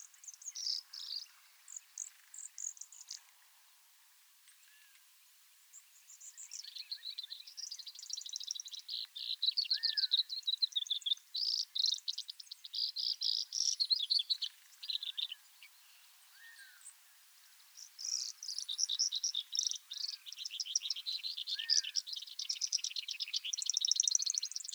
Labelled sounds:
Brewer's Sparrow (Spizella breweri)
- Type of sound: song